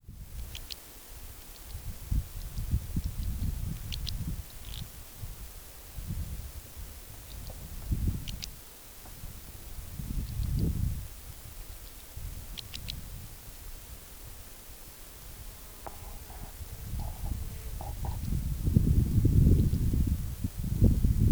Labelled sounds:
Sphingonotus insularis
- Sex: male
- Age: adult
- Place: Socotra, Momi, Zeflh, Yemen
- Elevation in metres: 420
- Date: 2010-11-02 12:32
- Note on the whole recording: RecRF10185